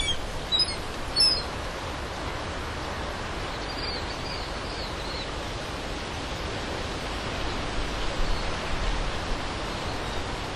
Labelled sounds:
Short-billed Gull (Larus brachyrhynchus)